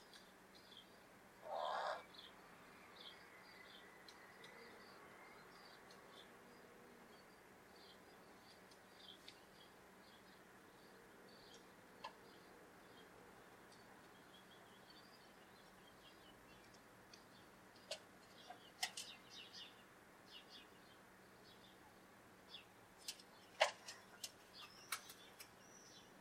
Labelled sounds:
Hooded Crow (Corvus cornix)